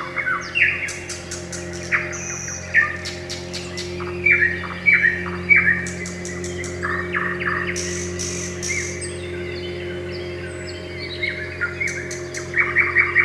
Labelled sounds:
Thrush Nightingale (Luscinia luscinia)
- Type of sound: song